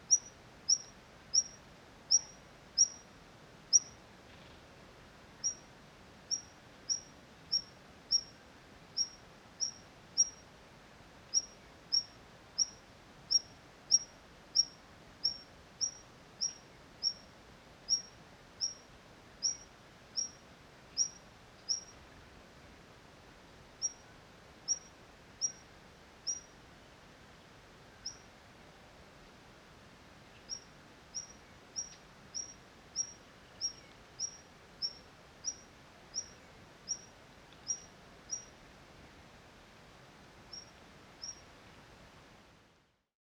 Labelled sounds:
Rufous-gorgeted Flycatcher (Ficedula strophiata)
- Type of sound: call